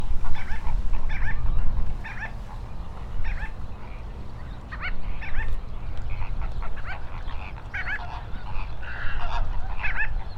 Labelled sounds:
Gull-billed Tern (Gelochelidon nilotica)
- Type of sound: call
- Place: Pont de Gau, Saintes-Maries-de-la-Mer, Bouches-du-Rhone, Provence-Alpes-Côte d'Azur, France
- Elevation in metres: 0
- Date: 2023-04-26 17:00